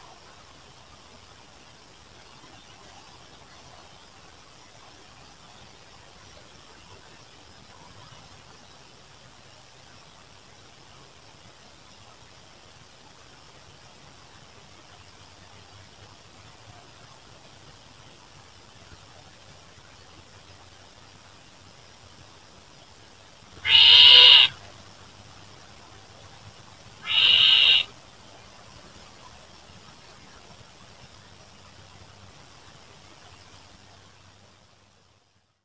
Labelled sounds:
Great Grey Shrike (Lanius excubitor)
- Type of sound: call